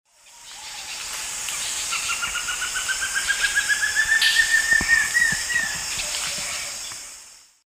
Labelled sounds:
Greyish Mourner (Rhytipterna simplex)
- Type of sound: song
- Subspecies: frederici
- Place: Sucumbíos: Imuyacocha (Lagartococha), Ecuador
- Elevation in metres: 190